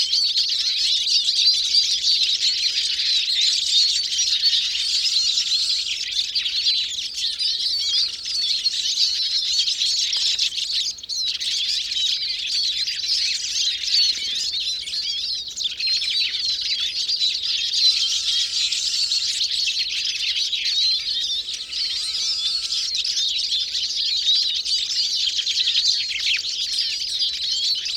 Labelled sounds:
Eurasian Siskin (Spinus spinus)